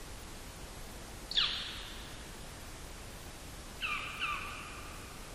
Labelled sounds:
Boreal Owl (Aegolius funereus)
- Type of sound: autumn call
- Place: Hermanov, Czech Republic
- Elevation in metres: 590
- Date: 2010-10-10 23:30
- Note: cut from the long term automatic recording - acoustic monitoring (digital recorder Olympus DS-50)